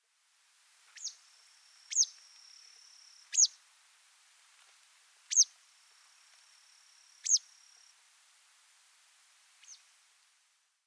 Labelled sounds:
Citrine Wagtail (Motacilla citreola)
- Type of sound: flight call
- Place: Muntasar Oasis, Dhofar Governorate, Oman
- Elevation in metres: 130
- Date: 2017-11-21 06:30
- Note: Bird flying in an open habitat. Recording equipment : Olympus LS-12 + Sennheiser ME66 Sound editing : Light high pass filtering with Audacity